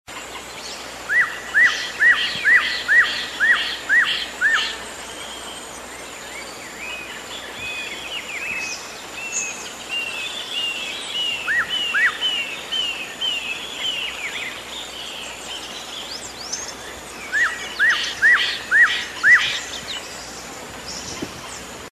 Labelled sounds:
Black-capped Donacobius (Donacobius atricapilla)
- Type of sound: call
- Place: Mata do Xanguá, Us. trapiche, Rio Formoso, Pernambuco, Brazil
- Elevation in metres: 30
- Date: 2006-11-26 09:10